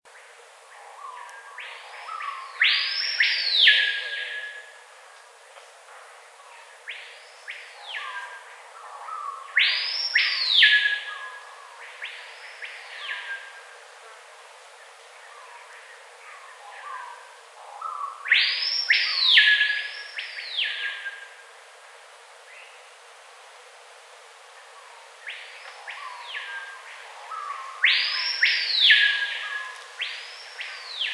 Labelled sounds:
Screaming Piha (Lipaugus vociferans)
- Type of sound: song
- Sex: male
- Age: adult
- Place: Yapukarri, Upper Takutu-Upper Essequibo, Guyana
- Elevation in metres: 90
- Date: 2023-01-09 10:45